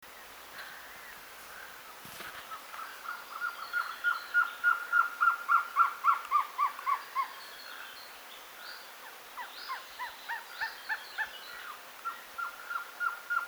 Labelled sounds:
Blue-crowned Trogon (Trogon curucui)
- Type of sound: call
- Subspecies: behni
- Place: Ledesma, Jujuy, Argentina
- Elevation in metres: 700
- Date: 2017-09-24 09:30
- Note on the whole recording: Call from male Blue-crowned Trogon about 8 meters high in nearby tree with distant calls from two females 25 meters or more away. Recorded in forested area about 100 meters from ranger station located at entrance to Calilegua NP